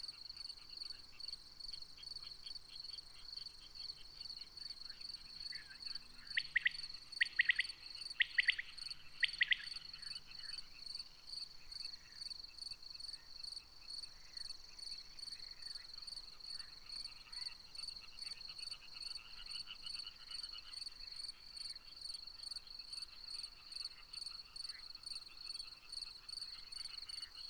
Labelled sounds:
Common Quail (Coturnix coturnix)
- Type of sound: song